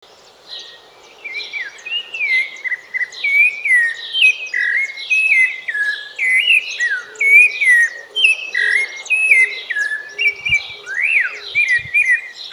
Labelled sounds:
Rufous-bellied Thrush (Turdus rufiventris)
- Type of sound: song
- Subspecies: rufiventris
- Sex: male
- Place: Pelotas, Pelotas, Rio Grande do Sul, Brazil
- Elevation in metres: 0
- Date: 2015-11-01 06:15